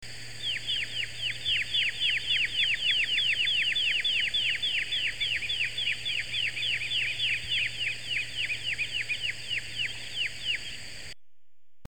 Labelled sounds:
Black-capped Donacobius (Donacobius atricapilla)
- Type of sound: song
- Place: Londrina - PR, Brazil
- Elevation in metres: 600
- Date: 2010-05-07 8:00